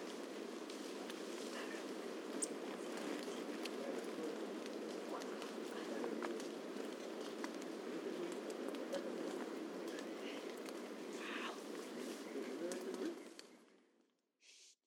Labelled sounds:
Sword-billed Hummingbird (Ensifera ensifera)
- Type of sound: call